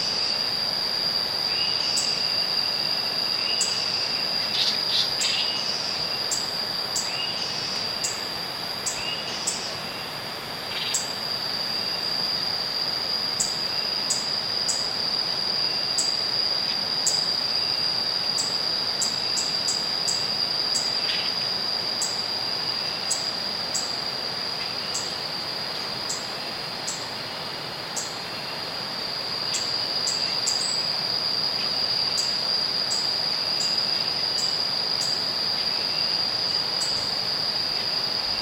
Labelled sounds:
Orange-bellied Flowerpecker (Dicaeum trigonostigma)
- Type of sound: call
- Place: Carita, Kabupaten Pandeglang, Banten, Indonesia
- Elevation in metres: 10
- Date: 2015-05-16 10:00